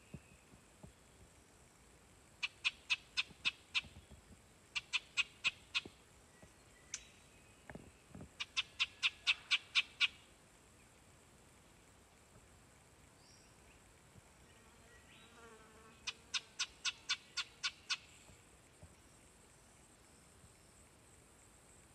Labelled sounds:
Rufous Scrubbird (Atrichornis rufescens)